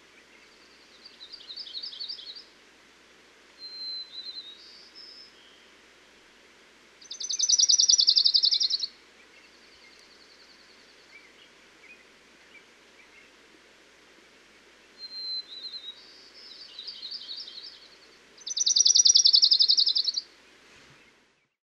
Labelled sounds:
Myrtle Warbler (Setophaga coronata)
- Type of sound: song